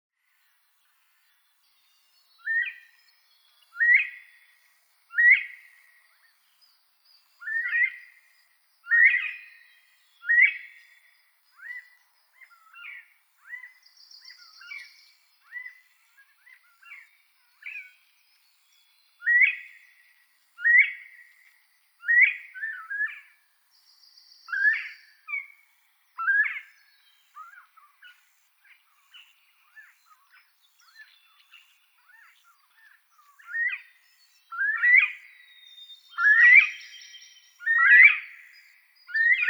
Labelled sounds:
Northern Bobwhite (Colinus virginianus)
- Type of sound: call, song
- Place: United States Three Lakes WMA, Kenansville, Osceola, Florida, United States
- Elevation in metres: 20
- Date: 2013-06-08 09:37